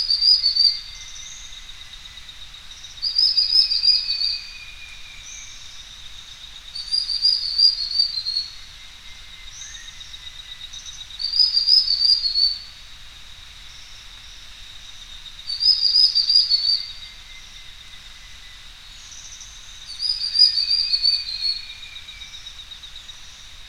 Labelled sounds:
White-bibbed Antbird (Myrmoderus loricatus)